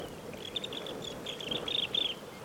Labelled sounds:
Greater Sand Plover (Charadrius leschenaultii)
- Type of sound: alarm call, flight call
- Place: Filim, Al Wusta Governorate, Oman
- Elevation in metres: 0
- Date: 2023-10-26 17:00
- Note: HPF 1000Hz -6dB, +12dB